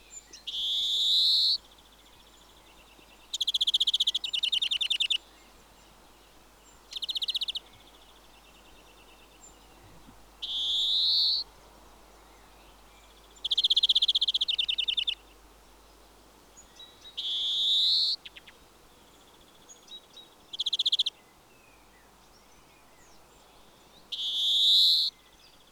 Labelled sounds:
European Greenfinch (Chloris chloris)
- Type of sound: song